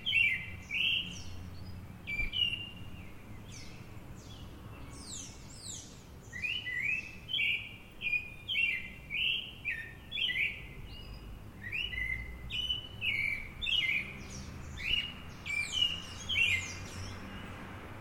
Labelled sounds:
Black-billed Thrush (Turdus ignobilis)
- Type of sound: dawn song